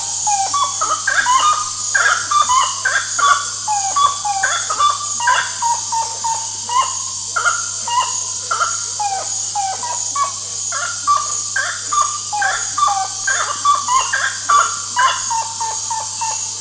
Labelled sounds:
Grey-cowled Wood Rail (Aramides cajaneus)
- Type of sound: song
- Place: Cocha Cashu Biological Station, Manu National Park, Peru
- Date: 2001-09-30 19:00
- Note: Response to playback. Bird approached on playback. long loud series of nocturnal duetting; too short. Habitat: Evergreen lowland forest, Flood plain forest. Ref: CC9B095